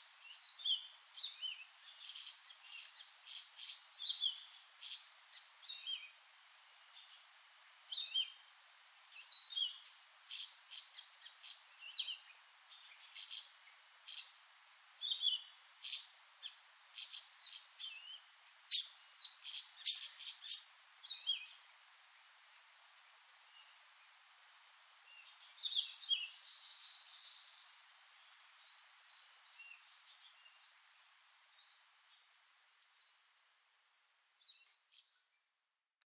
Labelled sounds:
Streaked Bulbul (Ixos malaccensis)